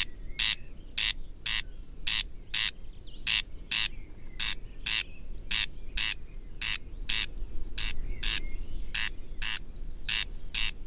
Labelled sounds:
Corn Crake (Crex crex)
- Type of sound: song